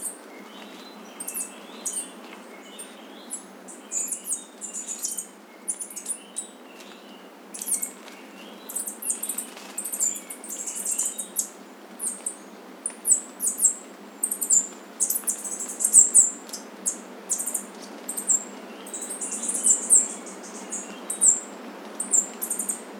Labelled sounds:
Spangle-cheeked Tanager (Tangara dowii)